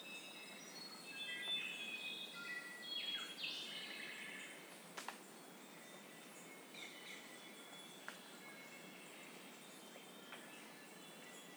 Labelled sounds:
Slate-colored Solitaire (Myadestes unicolor)
- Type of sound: song